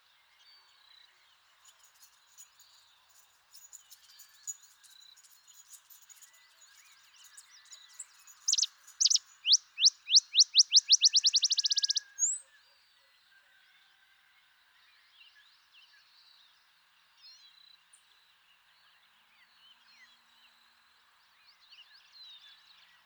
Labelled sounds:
Botteri's Sparrow (Peucaea botterii)
- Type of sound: song